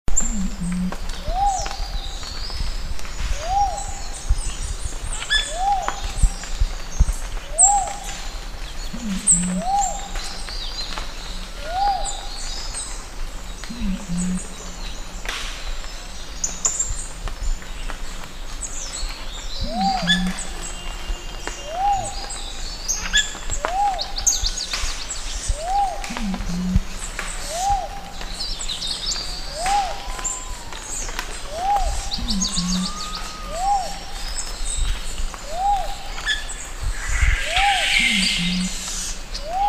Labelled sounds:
Sultan's Cuckoo-Dove (Macropygia doreya)
- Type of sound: song
- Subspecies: albicapilla
- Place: Lore Lindu National Park, Sulawesi, Indonesia